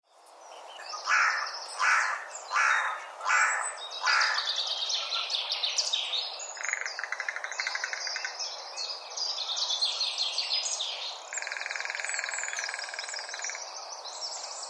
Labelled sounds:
Carrion Crow (Corvus corone)
- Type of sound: call, song
- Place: Krekengebied Noordpolder van Delfgauw., Pijnacker, ZH, Netherlands
- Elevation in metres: -5
- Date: 2012-03-12 08:50
- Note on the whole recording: Voices from a changing congregation of up to 18 birds, sitting high up in trees. Most noticable is a rattle-call, which from a distance sounds very similar to the drumming of a Lesser spotted Woodpecker (Dendrocopos minor). [52.023, 4.403]